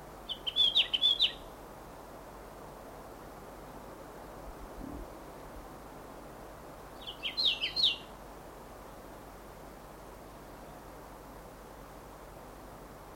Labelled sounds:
Bianchi's Warbler (Phylloscopus valentini)
- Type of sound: song